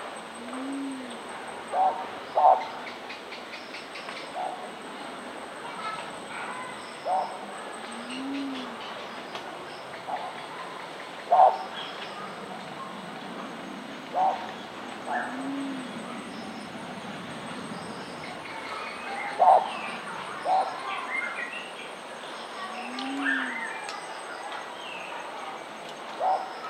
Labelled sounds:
Mantanani Scops Owl (Otus mantananensis)
- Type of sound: song